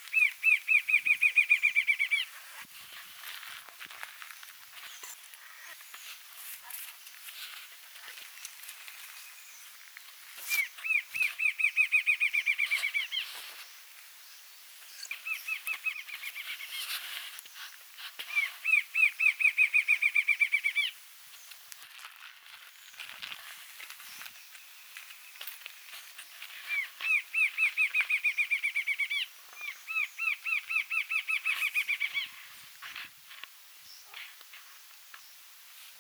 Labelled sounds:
Rufous-capped Antshrike (Thamnophilus ruficapillus)
- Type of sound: song